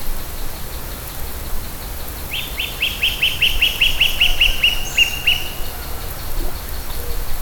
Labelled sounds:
Lesser Woodcreeper (Xiphorhynchus fuscus)
- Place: Gramado, State of Rio Grande do Sul, Brazil
- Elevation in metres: 600
- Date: 2023-08-03 06:39
- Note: Not sure what this loud series is...perhaps a woodpecker?